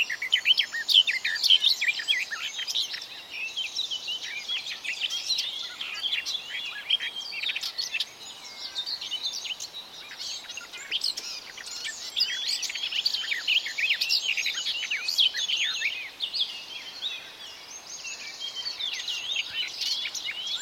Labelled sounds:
Garden Warbler (Sylvia borin)
- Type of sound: song